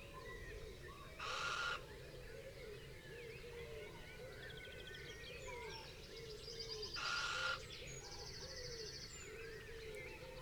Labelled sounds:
Little Owl (Athene noctua)
- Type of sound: call